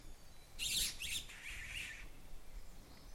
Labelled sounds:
White-throated Jay (Cyanolyca mirabilis)
- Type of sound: call
- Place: Ejido Carrizal de Bravo, Guerrero, Mexico
- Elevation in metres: 2633
- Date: 2010-06-12 7:56
- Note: brief sequnce of two call types